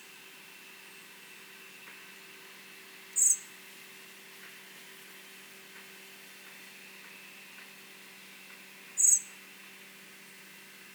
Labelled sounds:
Common Blackbird (Turdus merula)